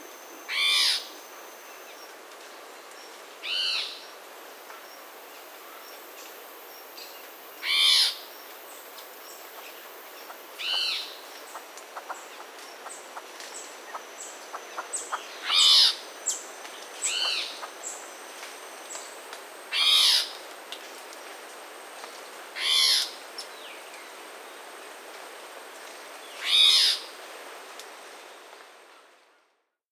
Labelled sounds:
Chestnut-backed Antbird (Poliocrania exsul)
- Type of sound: call
- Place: Achiote Road, Colón Province, Panama
- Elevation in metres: 30
- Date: 2019-01-26 11:00